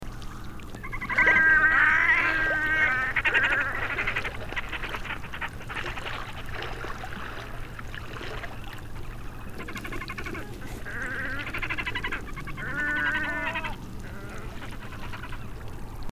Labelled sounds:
Red-necked Grebe (Podiceps grisegena)
- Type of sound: song
- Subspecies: holbollii
- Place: Cattle Point, San Juan Island, San Juan Co., Washington, United States
- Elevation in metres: 0
- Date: 2011-04-22 12:00
- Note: natural vocalization; song during display by a pair of birds. During the display the birds would stretch their necks and point their bills down at an angle towards the water while swimming next to each other quickly in the same direction